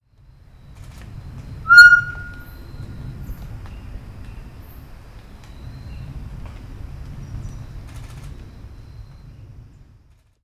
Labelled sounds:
Solitary Tinamou (Tinamus solitarius)
- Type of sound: song
- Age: adult
- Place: Tapiraí, São Paulo, Brazil
- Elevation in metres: 440
- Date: 2021-01-22 06:30